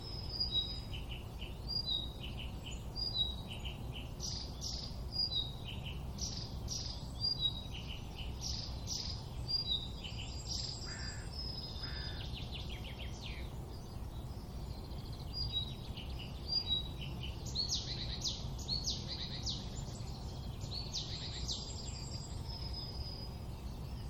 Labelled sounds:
Blyth's Reed Warbler (Acrocephalus dumetorum)
- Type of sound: imitation, song
- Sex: male
- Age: adult
- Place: Region Hannover (near Langenhagen), Niedersachsen, Germany
- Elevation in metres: 50
- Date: 2021-06-24 05:25
- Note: Tascam DR-05X – recording not modified. Recorded in ground herbal layer. Bird was mainly singing from the top of a mugwort (Artemisia vulgaris – „Beifuß“ in German) plant. Scale call is the typical song of the species, not an imitation. Additional imitations of Parus major and Merops apiaster